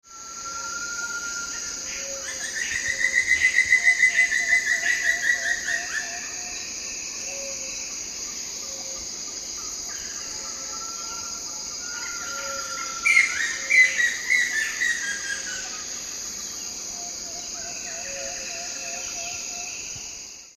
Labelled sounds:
Buff-throated Woodcreeper (Xiphorhynchus guttatus)
- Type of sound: call, song
- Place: French Guiana crique Limonade amont, Saül, French Guiana
- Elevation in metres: 210
- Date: 2008-02-27 06:25